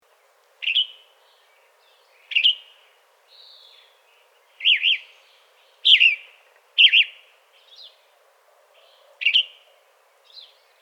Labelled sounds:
Flame-colored Tanager (Piranga bidentata)
- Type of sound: song
- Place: Madera Canyon, Santa Cruz Co., Arizona, United States
- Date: 2009-06-03 05:30
- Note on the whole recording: this is a somewhat atypical versiopn of the song, with call notes incorporated